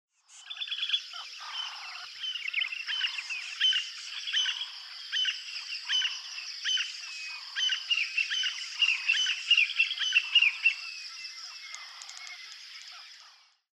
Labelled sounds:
Crested Francolin (Ortygornis sephaena)
- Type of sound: song
- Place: Kilimanjaro Golf and Wildlife Estate, Usa River, Arusha, Tanzania
- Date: 2019-11-10 06:00